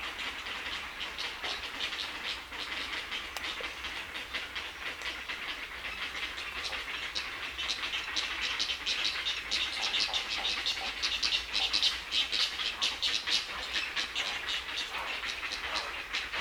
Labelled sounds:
Grey Heron (Ardea cinerea)